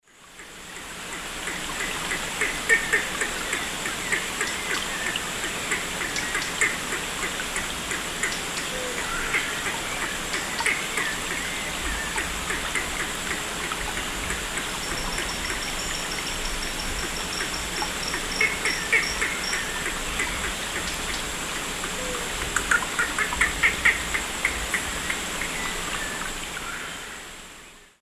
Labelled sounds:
Whooping Motmot (Momotus subrufescens)
- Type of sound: call
- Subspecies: argenticinctus
- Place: Manabí: "Tito Santos Biological Station", Ecuador
- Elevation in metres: 70
- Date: 2003-01-25 16:25